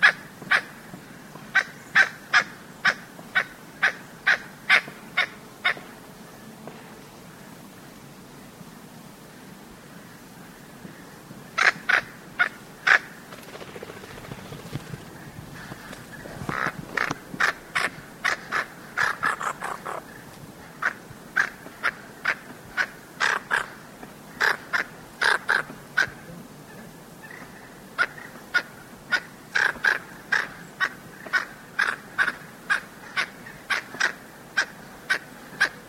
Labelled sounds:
Blue-banded Toucanet (Aulacorhynchus coeruleicinctis)
- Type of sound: Song